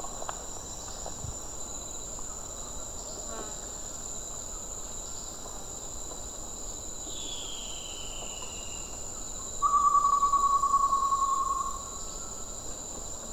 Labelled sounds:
Amazonian Pygmy Owl (Glaucidium hardyi)
- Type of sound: song